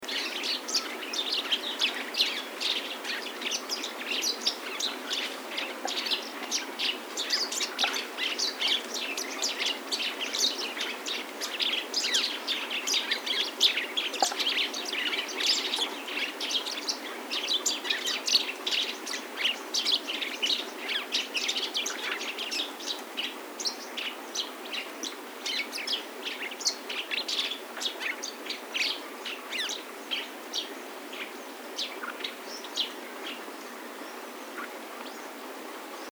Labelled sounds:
Yellow-throated Sparrow (Gymnoris xanthocollis)
- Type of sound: call
- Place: Zainabad (Little Rann of Kutch), Gujarat, India
- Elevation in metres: 20
- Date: 2013-01-26 17:00